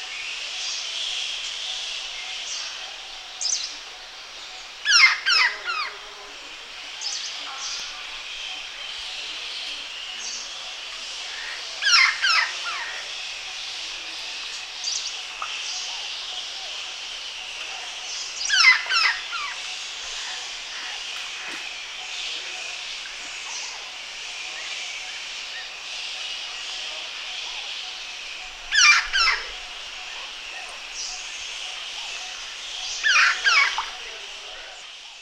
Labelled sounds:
Stork-billed Kingfisher (Pelargopsis capensis)
- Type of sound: song